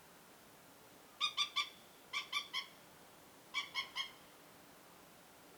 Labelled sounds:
Common Moorhen (Gallinula chloropus)
- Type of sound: nocturnal flight call
- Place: Vescovato, Haute-Corse, Corse, France
- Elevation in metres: 50
- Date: 2020-04-13 23:30